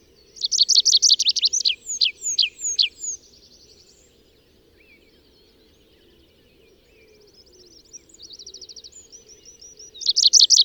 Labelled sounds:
Tree Pipit (Anthus trivialis)
- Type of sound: song